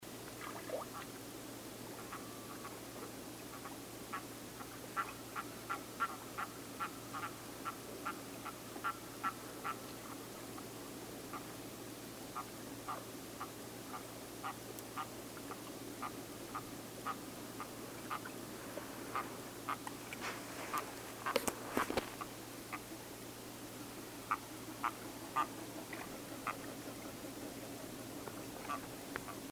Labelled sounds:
Red-throated Loon (Gavia stellata)
- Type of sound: call
- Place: Kwakshua Channel, west end, Calvert Island, B.C., Canada
- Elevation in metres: 0
- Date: 2014-06-09 22:30
- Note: Calls in flight from pair